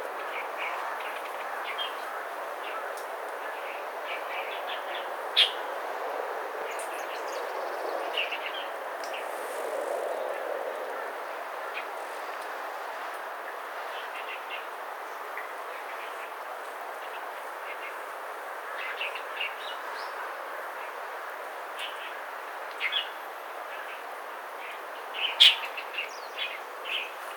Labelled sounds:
Light-vented Bulbul (Pycnonotus sinensis)